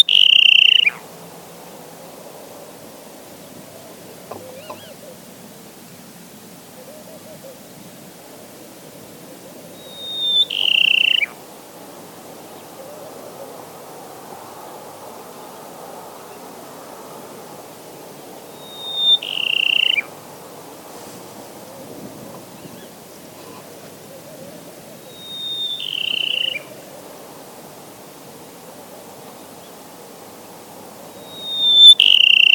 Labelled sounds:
African Rock Pipit (Anthus crenatus)
- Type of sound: song